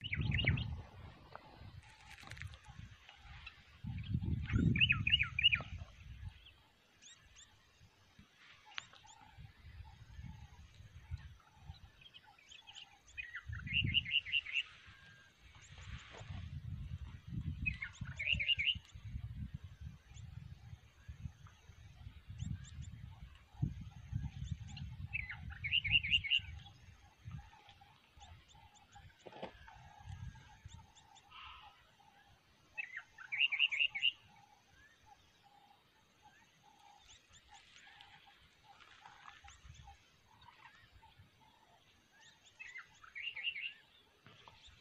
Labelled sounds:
Lesser Swamp Warbler (Acrocephalus gracilirostris)
- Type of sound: song
- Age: adult
- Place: Nanja dam, Monduli, Arusha Region, Tanzania
- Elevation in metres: 1400
- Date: 2020-08-19 4:07
- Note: bird in reeds